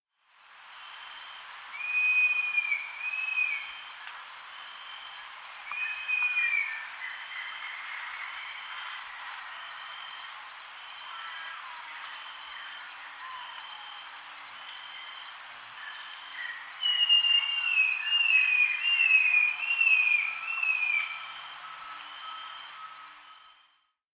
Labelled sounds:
Cinereous Mourner (Laniocera hypopyrra)
- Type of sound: call
- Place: Pantiacolla Lodge, Madre de Dios, Peru
- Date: 2009-07-27 16:30
- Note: ID certainty 100%. (Archiv. tape 545 side A track 93 seq. A)